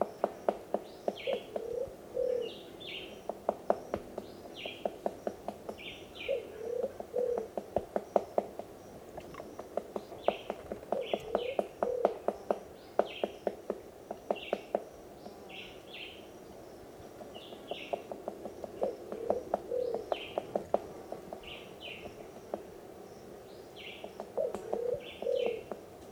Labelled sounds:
White-crowned Pigeon (Patagioenas leucocephala)
- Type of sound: song